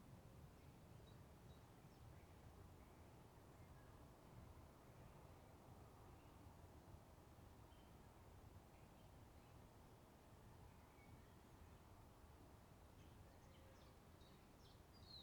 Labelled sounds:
Common Chiffchaff (Phylloscopus collybita)